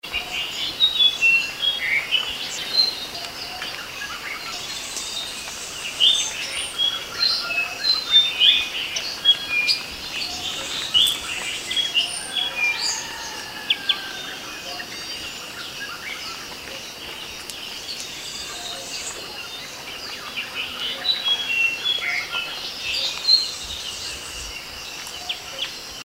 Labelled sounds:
Brown-throated Wattle-eye (Platysteira cyanea)
- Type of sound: song
- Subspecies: cyanea
- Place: Cameroon Mankon Sacred Forest, Mankon, Cameroon
- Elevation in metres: 1300
- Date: 2012-04-03